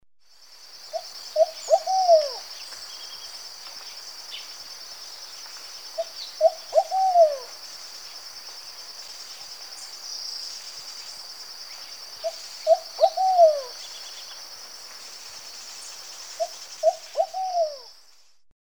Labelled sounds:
Plumbeous Pigeon (Patagioenas plumbea)
- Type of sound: song
- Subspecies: chapmani
- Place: El Oro: upper Buenaventura reserve, Ecuador
- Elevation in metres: 900